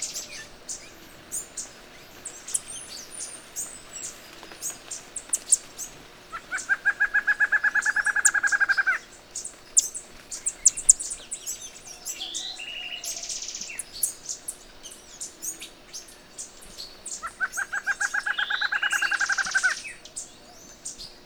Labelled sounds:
Lined Antshrike (Thamnophilus tenuepunctatus)
- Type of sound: song